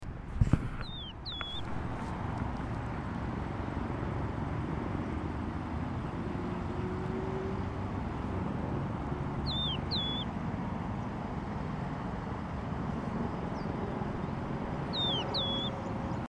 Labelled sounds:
Crested Lark (Galerida cristata)
- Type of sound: call
- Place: Dubai, Dubai, United Arab Emirates
- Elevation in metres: 0
- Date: 2021-11-16 09:30